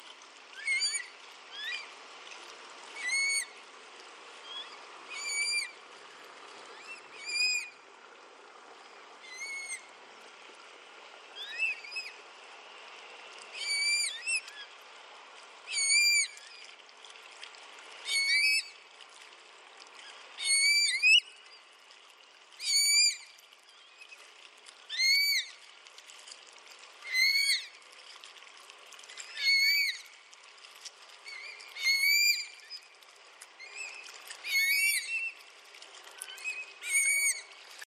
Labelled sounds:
Eurasian Coot (Fulica atra)
- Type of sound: begging call
- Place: Brugge Snaggaardbrug (near Brugge), West-Vlaanderen, Vlaams Gewest, Belgium
- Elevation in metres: 10
- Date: 2022-06-12 17:30